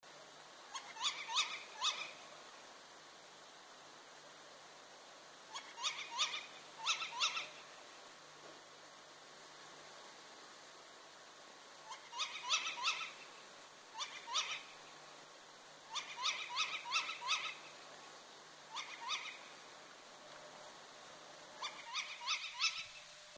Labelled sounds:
Tawny Owl (Strix aluco)
- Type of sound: call
- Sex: female
- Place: Spain
- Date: 2016-04-24
- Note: Un regalo de mi amiga Ana Maqueda. Extraído de un video de cárabo aprovechando que el sonido se oía bien